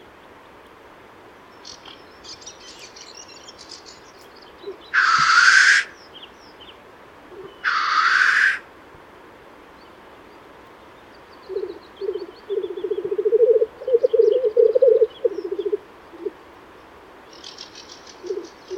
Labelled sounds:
Black Grouse (Lyrurus tetrix)
- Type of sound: song